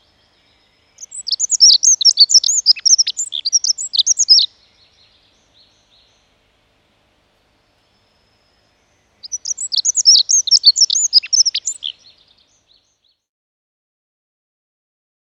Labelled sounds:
Dunnock (Prunella modularis)
- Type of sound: song